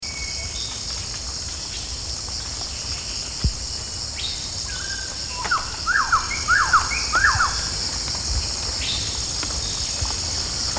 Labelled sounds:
White-crowned Shama (Copsychus stricklandii)
- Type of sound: song
- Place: Borneo Rainforest Lodge, Danum Valley, Sabah, Borneo, Malaysia
- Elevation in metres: 150
- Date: 1996-12-24 08:30